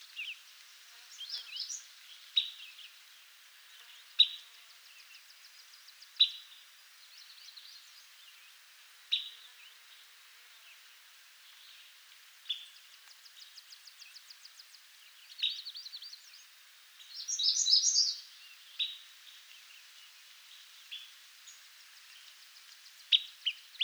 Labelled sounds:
Alder Flycatcher (Empidonax alnorum)
- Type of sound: call